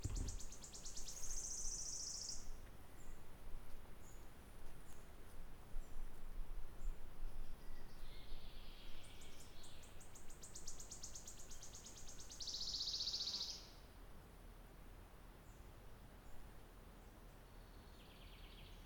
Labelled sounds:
Wood Warbler (Phylloscopus sibilatrix)
- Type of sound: song
- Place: Marki, Wołomin County, Masovian Voivodeship, Poland
- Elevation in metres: 80
- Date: 2014-05-31 09:00